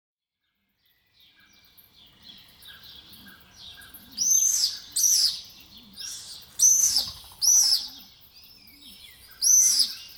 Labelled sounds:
Pallid Swift (Apus pallidus)
- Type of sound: call, duet
- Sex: female, male
- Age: adult
- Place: Córdoba, Córdoba, Andalucía, Spain
- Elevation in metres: 130
- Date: 2021-05-10
- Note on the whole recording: esta colonia de vencejo pálido alojada en una grieta del contrafuerte de la vetusta iglesia de Santa Marina es, sin duda alguna, la más estética de córdoba. En la fisura conviven varias clases de murciélago que se llegan a oír en alguna de las grabaciones junto a la ya mencionada especie de ave, siendo capaces de compartir el espacio en relativa armonía. grabaciones hechas al amanecer cuando se producen los relevos de las parejas en sus nidos. aunque se ha intentado ecualizar y filtrar ha sido imposible eliminar todas las impurezas ya que es una grabación urbana